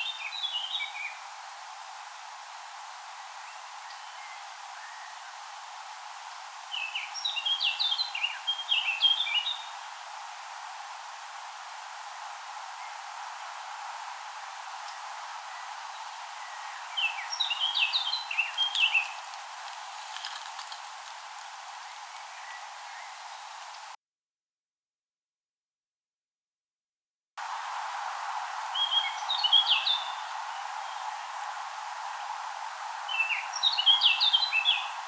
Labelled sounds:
Eurasian Blackcap (Sylvia atricapilla)
- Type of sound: song